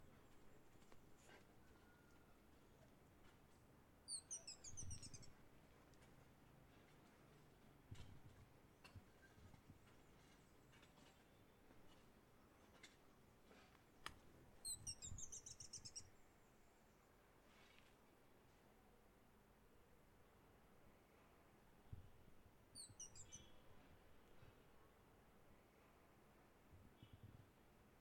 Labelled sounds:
Amazilia Hummingbird (Amazilis amazilia)
- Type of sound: Territorial Song, flight call, song
- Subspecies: dumerilii
- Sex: male
- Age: adult
- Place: Piñas, Piñas, El Oro, Ecuador
- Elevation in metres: 1014
- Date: 2020-10-18 09:00
- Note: Recorded using a Huawei P20 Mate-Lite + Rec Forge II App + Rhode VideoMicMe Microphone